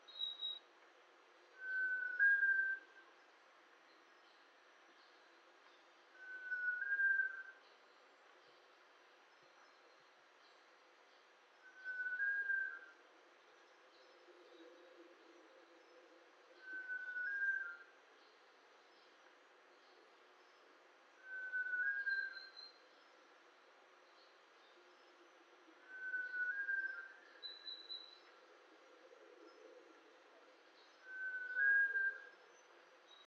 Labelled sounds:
Sunbittern (Eurypyga helias)
- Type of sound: song